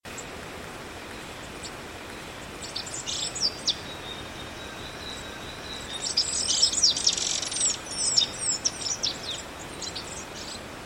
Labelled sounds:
Slaty Brushfinch (Atlapetes schistaceus)
- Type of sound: call
- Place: La Mucuy, Merida, Venezuela
- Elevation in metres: 2000
- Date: 2000-02-17 00:00